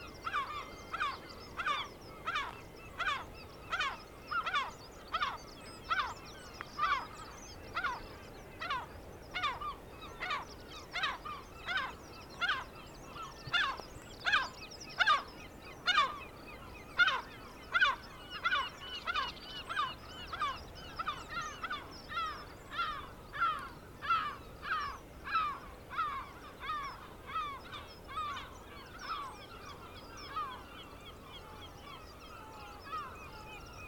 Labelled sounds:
European Herring Gull (Larus argentatus)